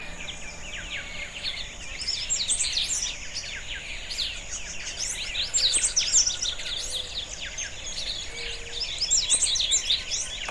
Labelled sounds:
Bananaquit (Coereba flaveola)
- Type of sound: song
- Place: Canoabo area, Carabobo 200 -, Venezuela
- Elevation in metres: 300
- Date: 1996-08-14 07:00